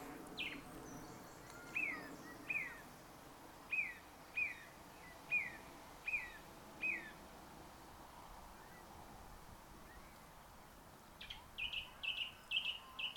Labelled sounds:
Song Thrush (Turdus philomelos)